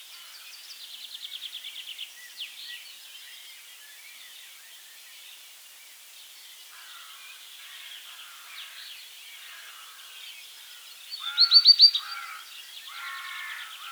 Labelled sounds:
Black Redstart (Phoenicurus ochruros)
- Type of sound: song